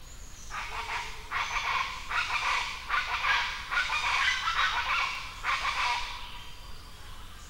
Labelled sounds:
Plain Chachalaca (Ortalis vetula)
- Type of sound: song
- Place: La Jungla, Los Tuxtlas, Vera Cruz, Mexico
- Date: 2003-04-06 08:30
- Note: ID certainty 100%. (Archiv. tape 161 side A track 44 seq. B)